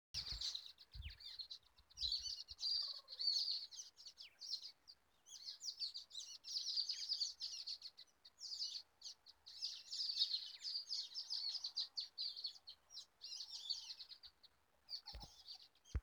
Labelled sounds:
Speckled Mousebird (Colius striatus)
- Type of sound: call
- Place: tawi conservancy, amboseli, Kenya
- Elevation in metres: 1200
- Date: 2017-06-06
- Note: a group of bird seen on top of a bush